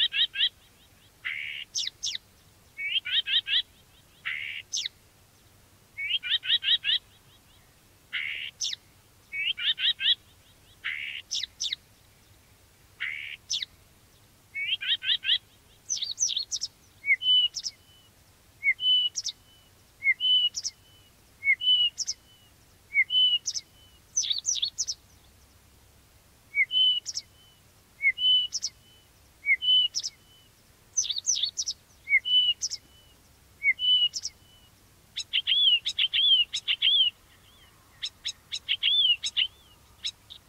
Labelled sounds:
Blyth's Reed Warbler (Acrocephalus dumetorum)